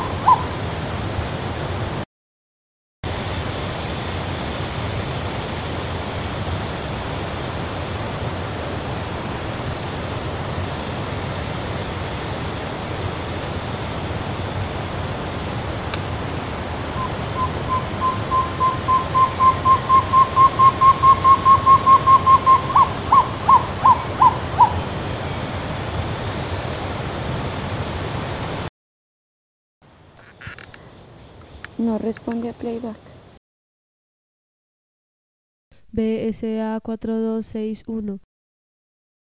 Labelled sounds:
Short-tailed Antthrush (Chamaeza campanisona)